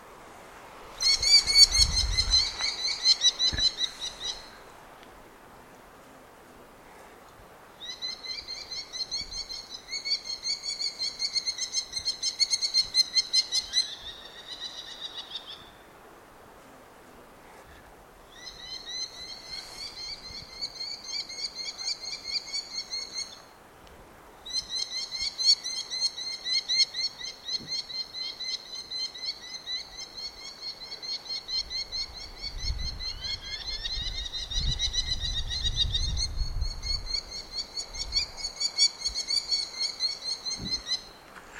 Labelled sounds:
Merlin (Falco columbarius)
- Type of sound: flight call
- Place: Churchill, MB, Canada
- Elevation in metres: 10
- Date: 2016-08-22 12:00
- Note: In boreal forest. Two individuals and a Bald Eagle circling overhead. Didn't see them mobbing the eagle but they were rapidly circling just above the tree tops